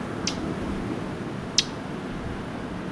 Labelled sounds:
Seychelles Fody (Foudia sechellarum)
- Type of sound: call
- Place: Cousin Island Special Reserve, Seychelles
- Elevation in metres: 20
- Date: 2022-01-23 08:00